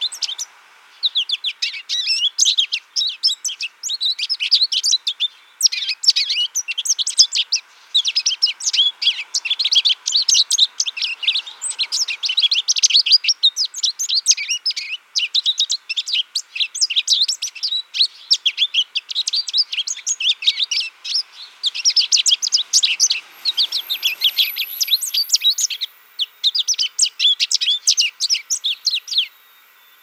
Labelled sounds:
American Goldfinch (Spinus tristis)
- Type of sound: song